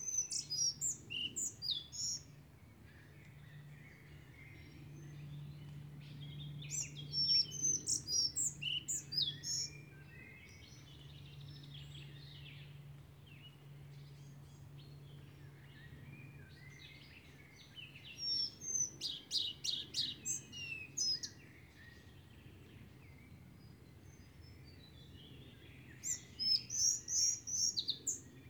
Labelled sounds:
Collared Flycatcher (Ficedula albicollis)